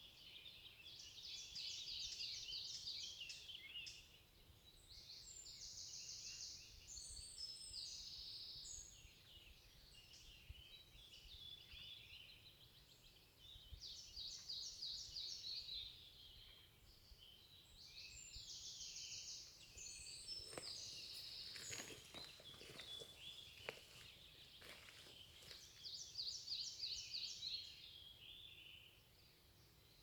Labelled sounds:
Red-breasted Flycatcher (Ficedula parva)
- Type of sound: song